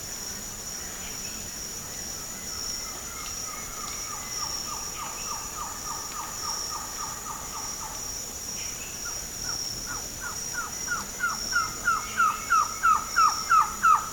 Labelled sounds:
Green-backed Trogon (Trogon viridis)